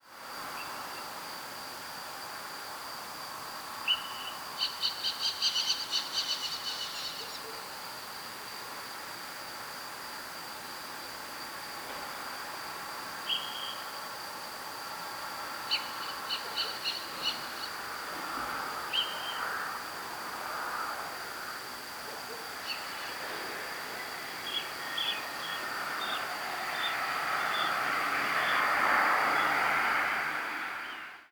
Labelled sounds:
Little Owl (Athene noctua)
- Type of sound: call, flight call
- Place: Santa Maria, Mato Santo Espírito(near Tavira), Tavira, Faro, Portugal
- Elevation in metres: 30
- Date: 2019-09-25 06:11